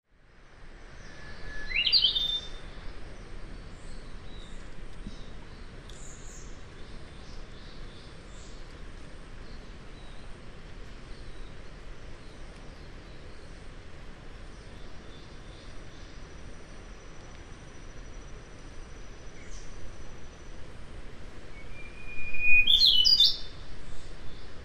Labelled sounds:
Fiji Bush Warbler (Horornis ruficapilla)
- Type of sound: song
- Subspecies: badiceps
- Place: FEA Tower Trail, Colo y Suva, Viti Levu, Fiji
- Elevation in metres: 280
- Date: 2012-06-23 09:17
- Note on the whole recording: Two birds singing from low in dense vegetation. Recording equipment: Telinga pro 7 stereo dat mic, sound devices 702